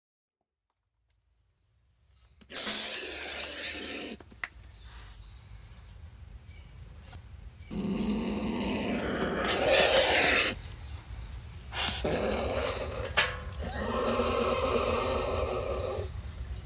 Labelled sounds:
Black Vulture (Coragyps atratus)
- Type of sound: alarm call
- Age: nestling
- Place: Zoológico Municipal de Guarulhos, Guarulhos, São Paulo, Brazil
- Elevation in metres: 750
- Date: 2020-08-20 09:22
- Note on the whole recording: A nestling of approximately 26 days old making agonistic behaviour. Recorded with cell phone at 2 m distance from the bird